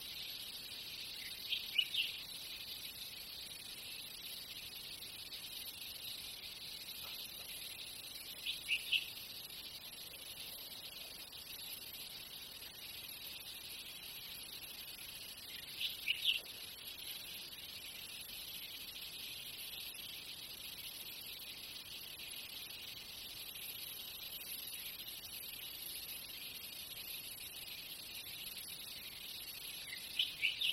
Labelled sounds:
Black-crested Bulbul (Rubigula flaviventris)
- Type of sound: song
- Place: Fraser's Hill, Pahang, Malaysia
- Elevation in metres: 1200
- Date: 2015-03-26 15:30